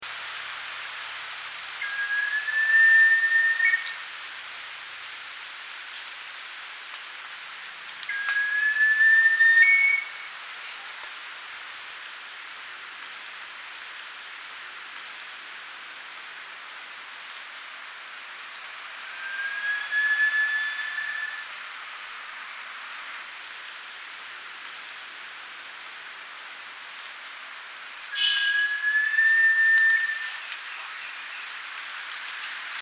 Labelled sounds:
Green-backed Kingfisher (Actenoides monachus)
- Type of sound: song
- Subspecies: capucinus
- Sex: male
- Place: Bantimurung - Bulusaraung National Park, Maros, South Sulawesi, Indonesia
- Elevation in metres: 240
- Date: 2017-08-02 10:17
- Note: Same bird as XC413696